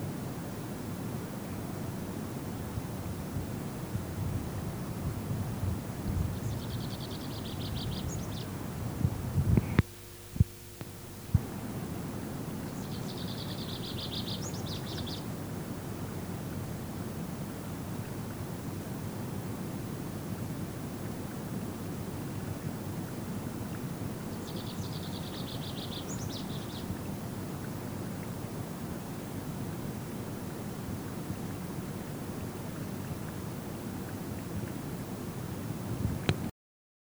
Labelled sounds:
Greenish Yellow Finch (Sicalis olivascens)
- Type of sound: song